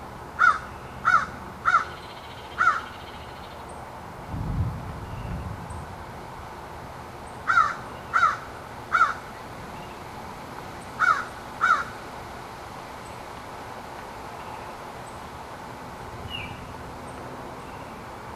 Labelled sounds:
American Crow (Corvus brachyrhynchos)
- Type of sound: call